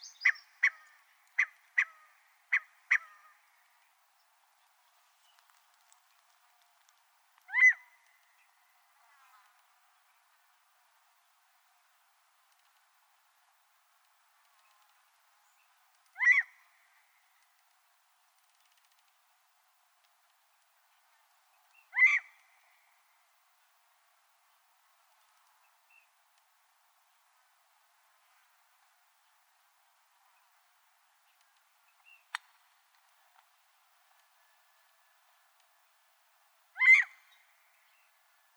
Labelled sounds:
Scaled Quail (Callipepla squamata)